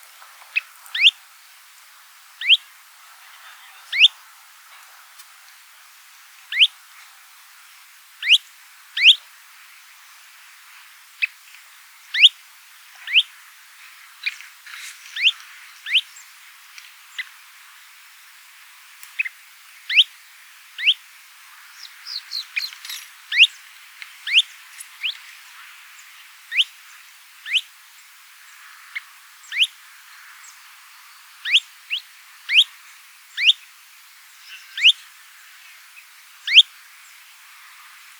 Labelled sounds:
Kentish Plover (Charadrius alexandrinus)
- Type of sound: alarm call
- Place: Hyères, Var, Provence-Alpes-Côte d'Azur, France
- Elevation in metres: 0
- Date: 2017-06-23 09:00